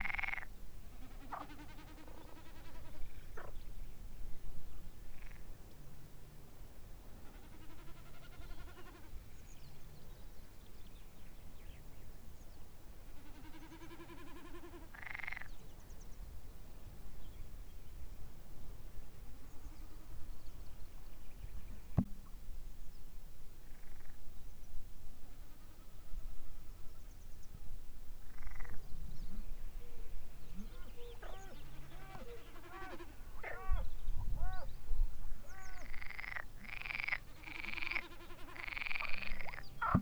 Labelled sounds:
Common Snipe (Gallinago gallinago)
- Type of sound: song
- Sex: male
- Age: adult
- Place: Escampadouro, Angra do Heroísmo, Azores, Portugal
- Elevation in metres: 500
- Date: 2022-05-03 10:52